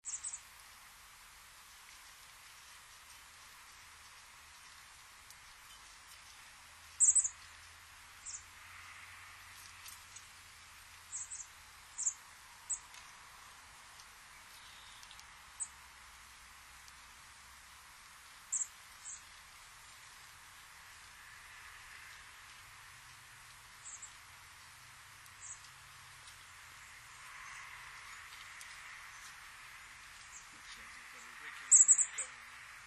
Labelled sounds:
Chestnut-backed Chickadee (Poecile rufescens)
- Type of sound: call
- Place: Swan Lake, Victoria, Vancouver Island, BC, Canada
- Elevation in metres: 60
- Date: 2010-12-19 10:00
- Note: Typical calls from unagitated foraging birds